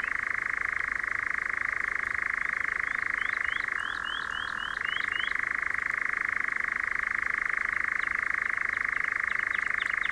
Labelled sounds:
European Nightjar (Caprimulgus europaeus)
- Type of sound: song